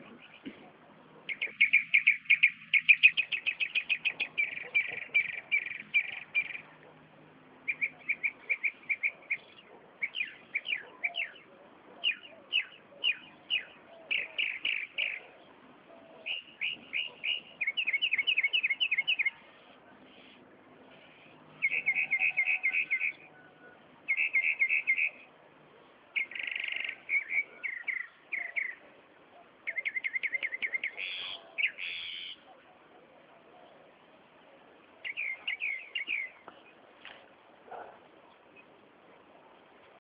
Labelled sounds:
Tropical Mockingbird (Mimus gilvus)
- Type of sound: song